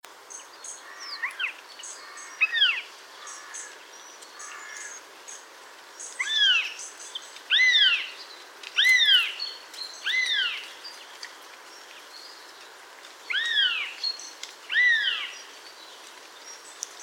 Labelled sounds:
Northern Goshawk (Accipiter gentilis)
- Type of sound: call
- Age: adult
- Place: Geel, Antwerpen, Vlaanderen, Belgium
- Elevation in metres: 20
- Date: 2020-11-11 12:45
- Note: Resident pair